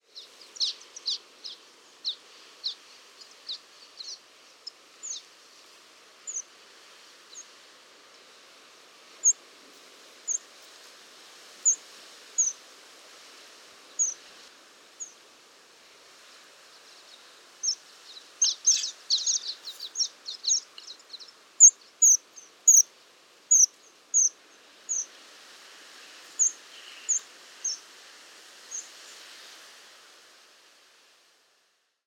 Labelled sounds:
Red Avadavat (Amandava amandava)
- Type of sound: call, flight call
- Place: Vegas del Alagón (near Galisteo), Cáceres, Extremadura, Spain
- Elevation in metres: 300
- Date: 2021-11-19 17:00